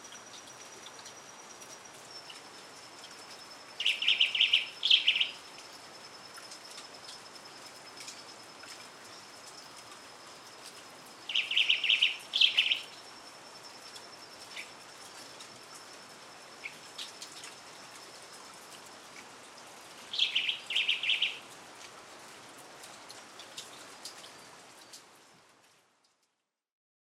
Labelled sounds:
Slaty Robin (Peneothello cyanus)
- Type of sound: song